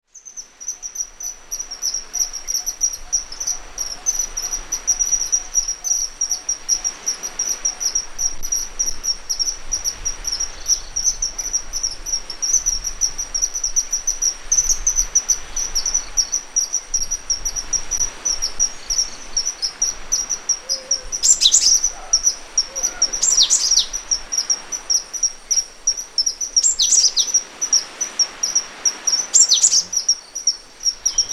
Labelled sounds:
Cerulean Kingfisher (Alcedo coerulescens)
- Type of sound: alarm call
- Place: Baluran National Park, Java, Indonesia
- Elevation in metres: 0